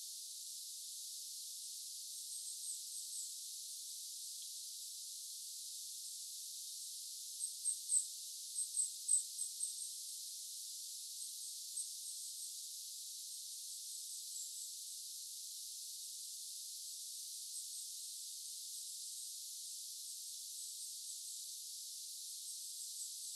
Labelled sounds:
Goldcrest (Regulus regulus)
- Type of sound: call